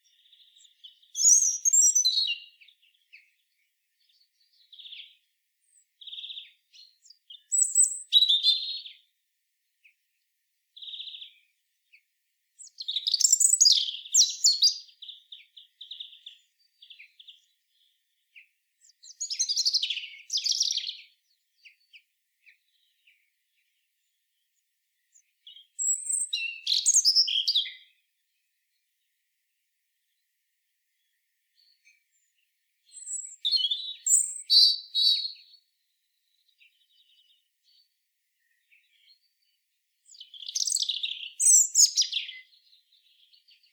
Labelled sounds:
European Robin (Erithacus rubecula)
- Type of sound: song